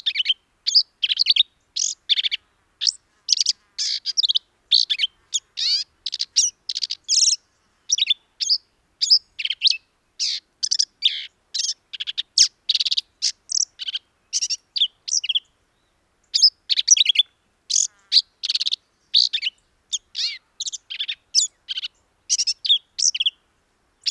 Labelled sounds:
Black-capped Vireo (Vireo atricapilla)
- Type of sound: song